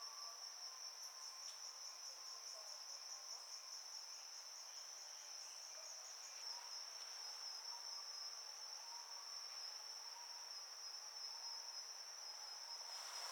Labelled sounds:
Starred Wood Quail (Odontophorus stellatus)
- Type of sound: song